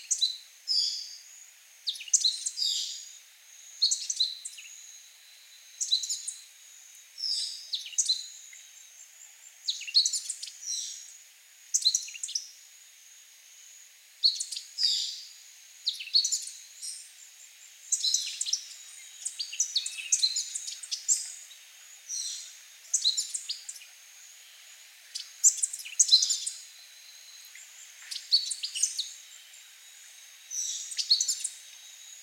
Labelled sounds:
Olive-backed Euphonia (Euphonia gouldi)
- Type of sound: song